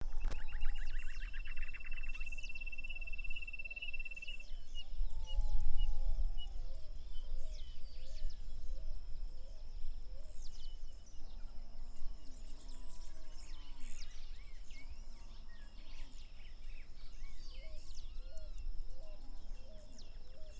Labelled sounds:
Spotted Nothura (Nothura maculosa)
- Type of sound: song
- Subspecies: chacoensis
- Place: Departamento de Boquerón, Paraguay
- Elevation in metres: 150
- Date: 2017-03-27 12:05